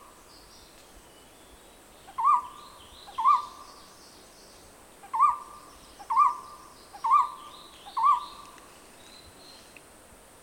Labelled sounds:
Golden-throated Barbet (Psilopogon franklinii)
- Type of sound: song